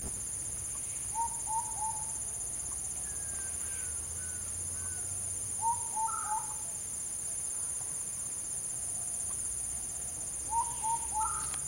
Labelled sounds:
White-browed Scimitar Babbler (Pomatorhinus schisticeps)
- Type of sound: call
- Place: Bazarghat F.V., Karimganj, Assam, India
- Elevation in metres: 50
- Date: 2015-10-18 07:00
- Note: Bird calling from edge of forest track